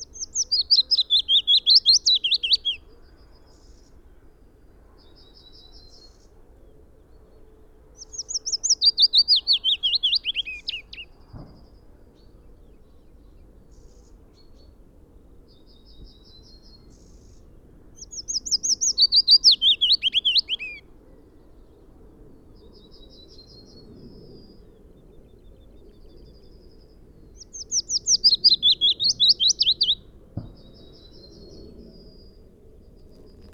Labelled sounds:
Willow Warbler (Phylloscopus trochilus)
- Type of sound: song